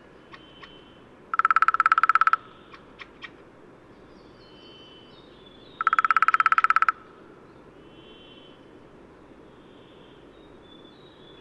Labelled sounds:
Lesser Spotted Woodpecker (Dryobates minor)
- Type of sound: drumming